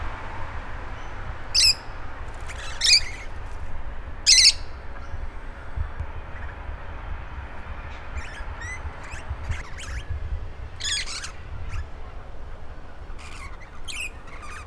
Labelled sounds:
Musk Lorikeet (Glossopsitta concinna)
- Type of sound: call
- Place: Claremont, City of Glenorchy, Tasmania, Australia
- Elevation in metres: 20
- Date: 2023-08-06 09:00